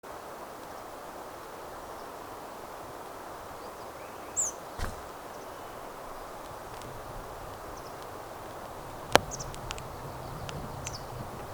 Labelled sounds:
Olive-backed Pipit (Anthus hodgsoni)
- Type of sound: flight call
- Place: Momskiy Natsional'nyy Ulus, Sakha Republic, Russian Federation
- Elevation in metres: 420
- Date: 2021-06-17 07:30